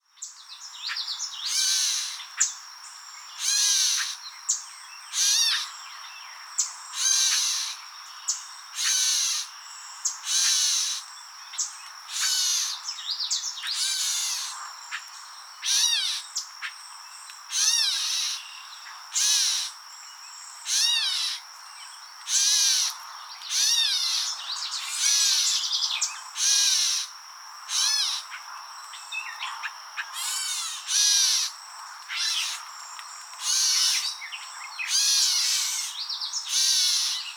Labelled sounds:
Grey Catbird (Dumetella carolinensis)
- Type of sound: begging call, call, song
- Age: juvenile
- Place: Exton Park, Chester, Pennsylvania, United States
- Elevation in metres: 100
- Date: 2013-07-13 08:00
- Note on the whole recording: Three Gray Catbirds calling while perched about 6 feet high inside a large bush in a stand of willows surrounded by shrubby second growth and cattails adjacent to a small wetland area. Same birds as in XC142558